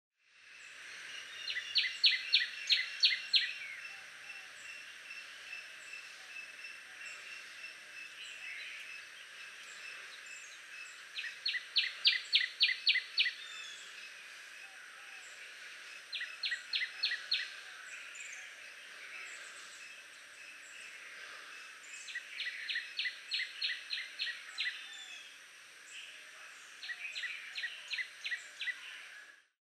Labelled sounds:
Common Tailorbird (Orthotomus sutorius)
- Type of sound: song
- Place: Kitulgala village area, Sri Lanka
- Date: 2016-03-22 6:00